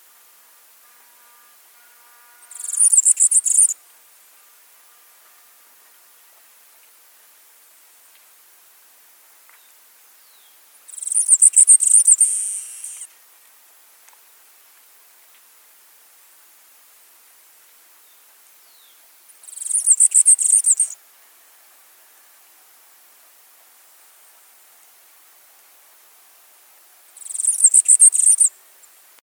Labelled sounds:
Slaty Finch (Haplospiza rustica)
- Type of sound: song